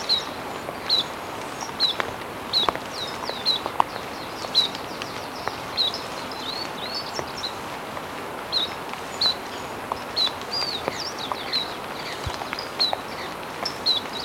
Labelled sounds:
Orange-banded Flycatcher (Nephelomyias lintoni)
- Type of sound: dawn song